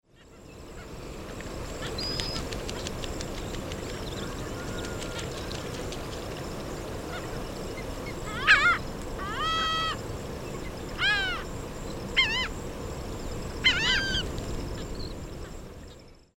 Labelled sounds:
Laughing Gull (Leucophaeus atricilla)
- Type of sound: call
- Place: Manabí: Pedernales, Ecuador
- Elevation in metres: 30
- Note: Moore et al. 2013: Bird Sounds of Ecuador DVD Group on the ground and in flight